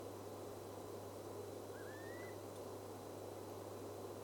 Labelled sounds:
Eurasian Curlew (Numenius arquata)
- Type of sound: flight call, nocturnal flight call
- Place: Coudray, Mayenne, Pays de la Loire, France
- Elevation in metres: 70
- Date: 2021-03-31 00:00